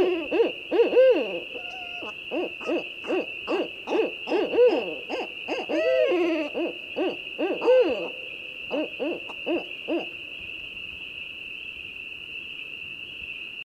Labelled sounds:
Barred Owl (Strix varia)
- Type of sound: call